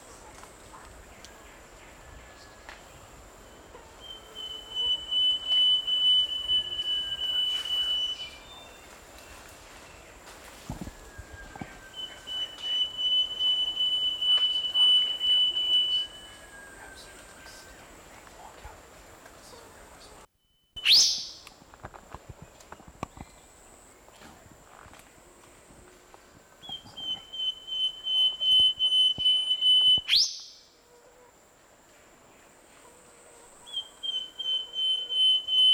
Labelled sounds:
Blue Jewel-babbler (Ptilorrhoa caerulescens)